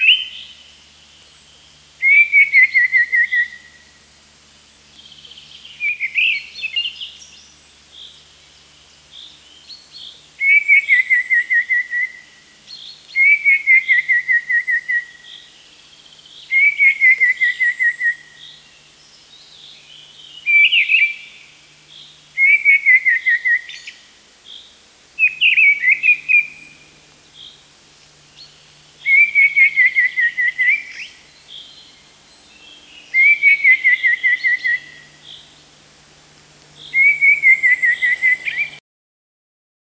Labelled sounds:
Mistle Thrush (Turdus viscivorus)
- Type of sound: song